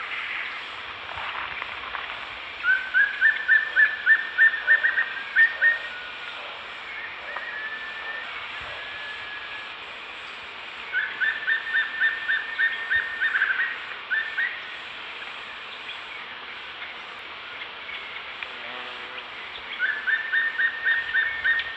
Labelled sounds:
Wing-barred Piprites (Piprites chloris)
- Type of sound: song